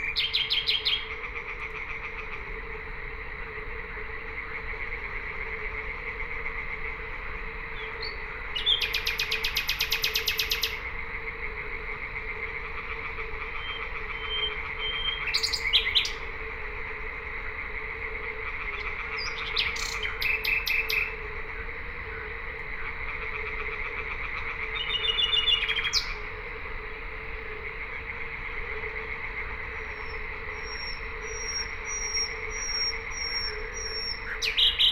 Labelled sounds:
Common Nightingale (Luscinia megarhynchos)
- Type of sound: song